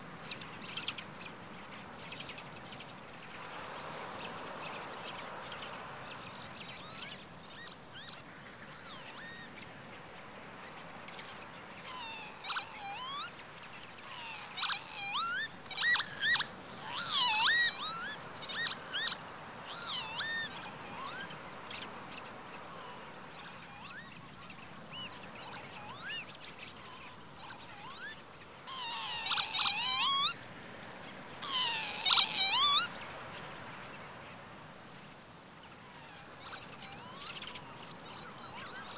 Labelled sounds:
Northern Lapwing (Vanellus vanellus)
- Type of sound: nocturnal flight call